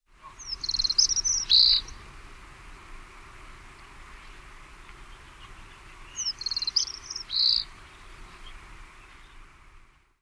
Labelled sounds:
Radde's Accentor (Prunella ocularis)
- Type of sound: song
- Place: Demirkazık, Çamardı, Nigde, Turkey
- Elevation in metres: 1400
- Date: 2007-05-23 07:00